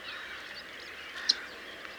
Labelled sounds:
Mediterranean Flycatcher (Muscicapa tyrrhenica)
- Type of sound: call
- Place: Rogliano, Haute-Corse, Corse, France
- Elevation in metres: 0
- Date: 2023-05-07 08:00